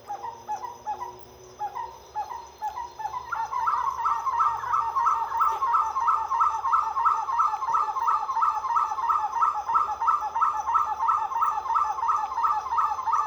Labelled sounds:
Spot-winged Wood Quail (Odontophorus capueira)